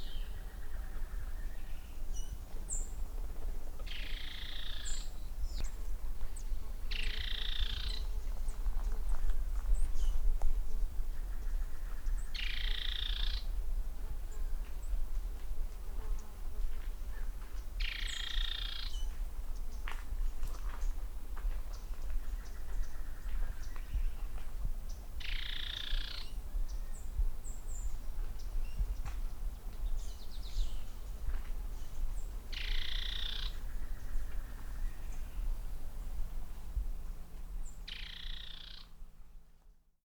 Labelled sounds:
Grey-headed Antbird (Ampelornis griseiceps)
- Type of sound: song